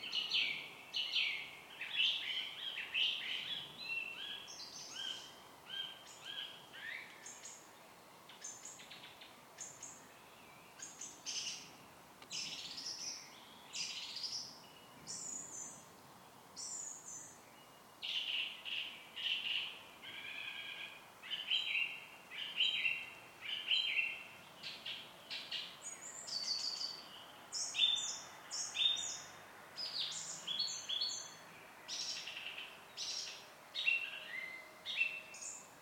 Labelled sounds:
Song Thrush (Turdus philomelos)
- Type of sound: song